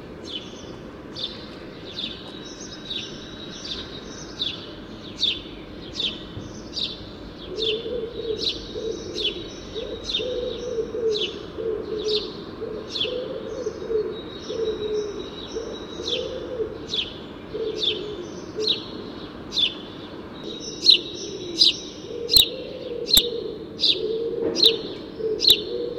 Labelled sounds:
House Sparrow (Passer domesticus)
- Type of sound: call